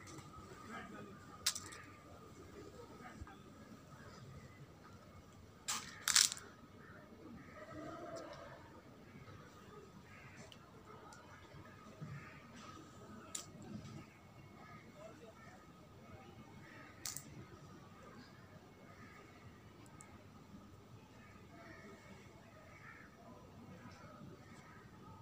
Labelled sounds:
House Crow (Corvus splendens)